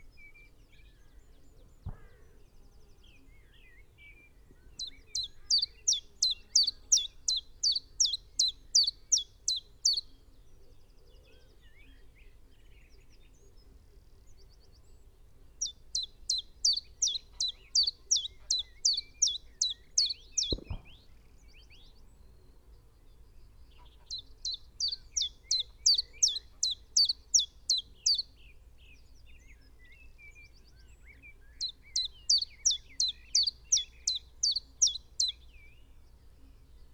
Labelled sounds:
Common Chiffchaff (Phylloscopus collybita)
- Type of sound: song